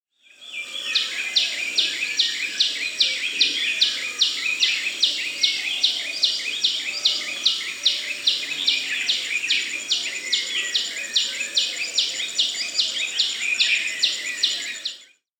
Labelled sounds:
Common Tailorbird (Orthotomus sutorius)
- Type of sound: song
- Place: Chitwan National Park, Narayani, Central Region, Nepal
- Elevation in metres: 190
- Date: 2012-03-30 08:30